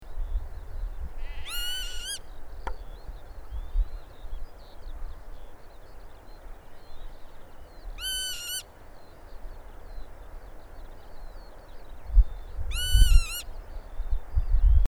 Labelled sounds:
Northern Lapwing (Vanellus vanellus)
- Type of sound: call
- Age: adult
- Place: Stonybreck, Shetland Islands, Scotland, United Kingdom
- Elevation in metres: 40
- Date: 2022-05-15 04:30
- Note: Calls from bird with young nearby